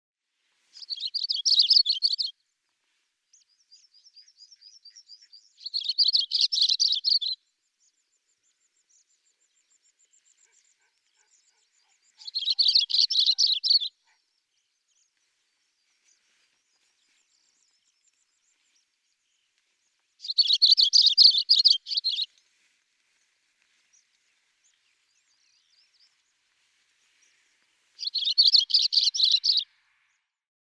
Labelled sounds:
Przevalski's Finch (Urocynchramus pylzowi)
- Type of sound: song
- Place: Mountains SW of Koko Nor, Qinghai, China
- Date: 2019-07-10 07:00